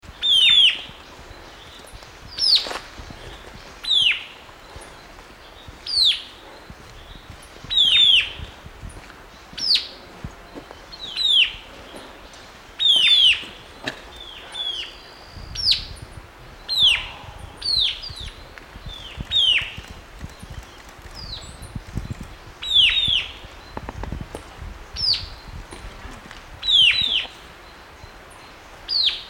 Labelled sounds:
White-capped Tanager (Sericossypha albocristata)
- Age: adult
- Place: Cabanas San Isidro, Cosanga Valley, Ecuador
- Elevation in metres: 2000
- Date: 2010-06-08 12:00